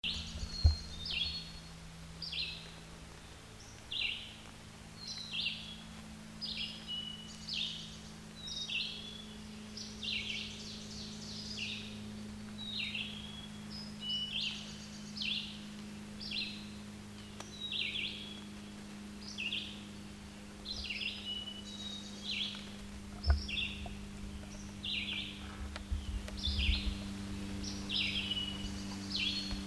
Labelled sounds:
Red-eyed Vireo (Vireo olivaceus)
- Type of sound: song
- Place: Tillinghast Pond Management Area (near West Greenwich), Kent County, Rhode Island, United States
- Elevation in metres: 130
- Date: 2022-06-04 09:30